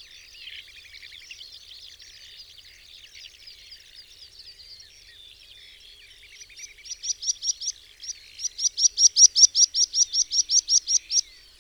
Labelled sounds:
Meadow Pipit (Anthus pratensis)
- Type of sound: song